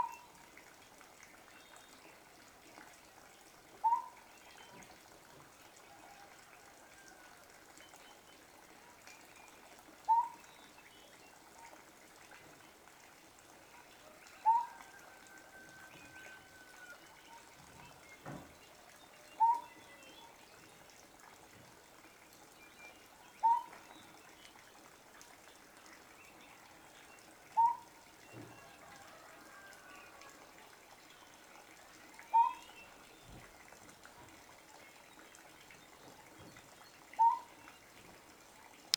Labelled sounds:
Blue-throated Motmot (Aspatha gularis)
- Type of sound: song